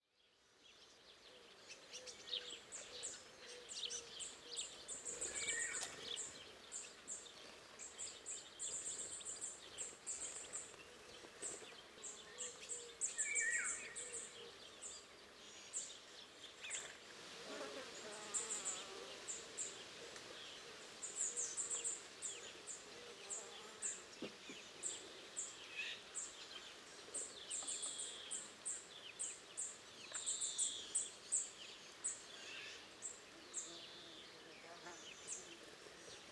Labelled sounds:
Hawfinch (Coccothraustes coccothraustes)
- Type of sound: alarm call
- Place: Pusztaeldorado (near Tiszagyenda), Tiszafüred District, Jász-Nagykun-Szolnok, Hungary
- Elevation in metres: 80
- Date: 2021-07-08 8:06